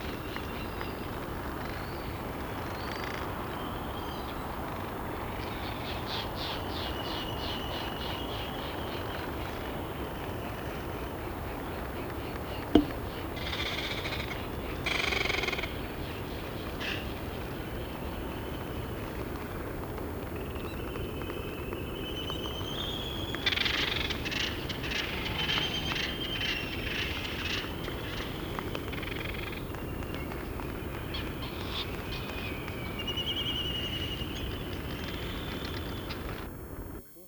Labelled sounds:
Black Noddy (Anous minutus)
- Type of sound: call